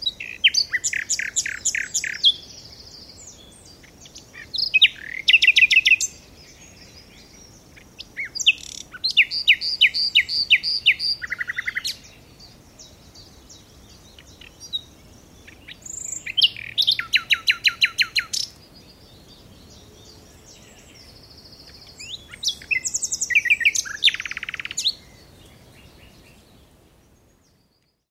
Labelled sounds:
Common Nightingale (Luscinia megarhynchos)
- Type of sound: song